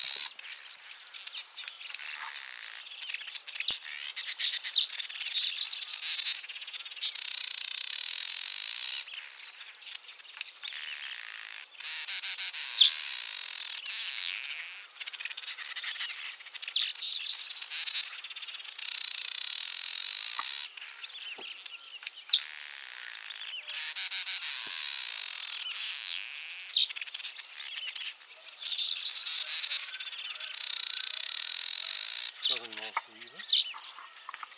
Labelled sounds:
Southern Masked Weaver (Ploceus velatus)
- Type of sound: song
- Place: Potchefstroom, Southern DC, North West, South Africa
- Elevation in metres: 1300
- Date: 2018-10-27 06:00
- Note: Noise removed